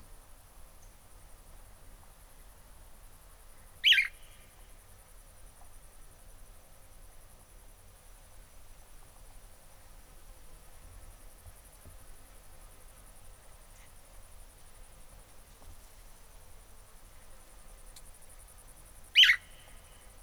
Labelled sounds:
Small-headed Elaenia (Elaenia sordida)
- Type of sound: song
- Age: adult
- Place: Campina do Bananal, Brazil
- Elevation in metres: 1200
- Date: 2023-12-01 10:15